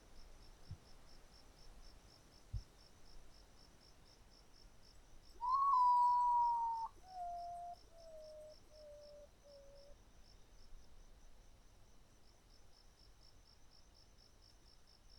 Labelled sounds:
Common Potoo (Nyctibius griseus)
- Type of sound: song
- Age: adult
- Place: Bancos del caraballo, Argentina
- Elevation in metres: 4
- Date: 2020-11-28 21:00